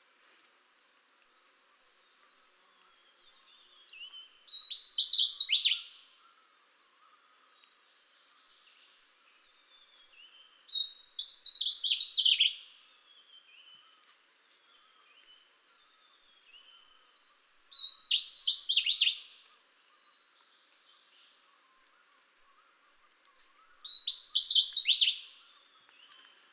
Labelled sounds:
Slaty-bellied Tesia (Tesia olivea)
- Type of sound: song